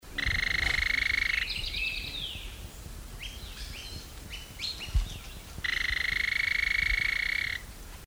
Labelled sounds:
Yellow Tyrannulet (Capsiempis flaveola)
- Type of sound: song
- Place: Road to Remanso, Lençóis, Chapada Diamantina, BA, Brazil
- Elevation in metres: 480
- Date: 1997-07-19 07:35